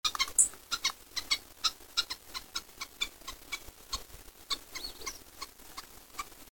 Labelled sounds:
Golden-fronted Woodpecker (Melanerpes aurifrons)
- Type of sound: call
- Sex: male
- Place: El Rodeo, General Terán, Nuevo Leon, Mexico
- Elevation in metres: 240
- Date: 2024-01-11 08:44